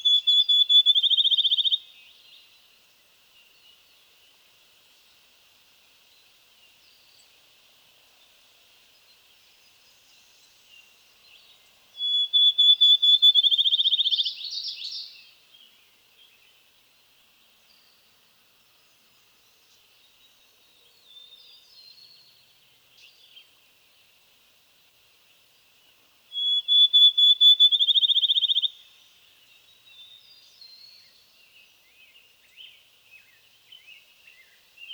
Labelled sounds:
Field Sparrow (Spizella pusilla)
- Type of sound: song